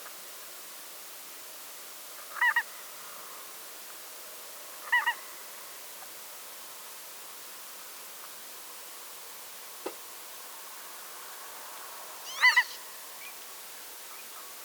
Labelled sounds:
Greater White-fronted Goose (Anser albifrons)
- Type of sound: flight call